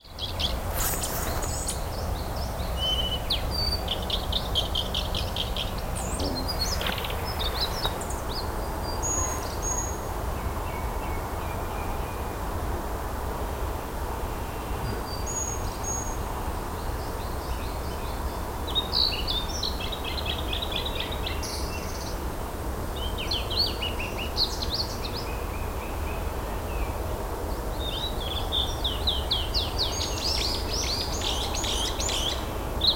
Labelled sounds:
Asian Brown Flycatcher (Muscicapa dauurica)
- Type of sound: song
- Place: Wolpyeong-dong area, West Daejeon, South Korea
- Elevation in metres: 50
- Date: 2018-05-08 14:00